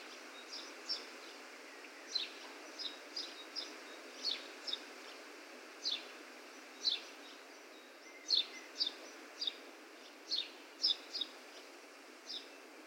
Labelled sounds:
House Sparrow (Passer domesticus)